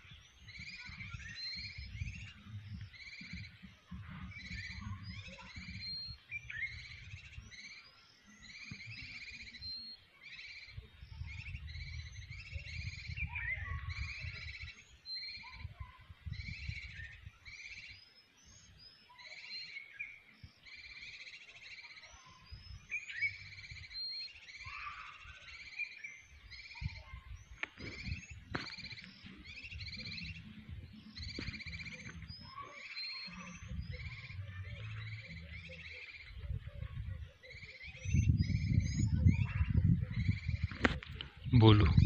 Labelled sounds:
Mbulu White-eye (Zosterops mbuluensis)
- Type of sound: call